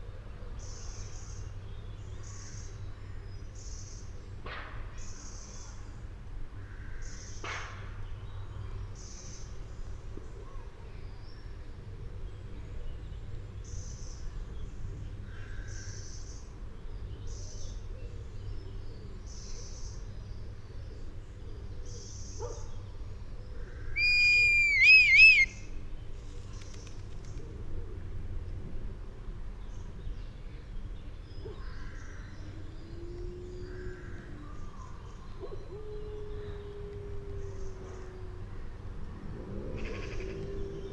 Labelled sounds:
Red Kite (Milvus milvus)
- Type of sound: call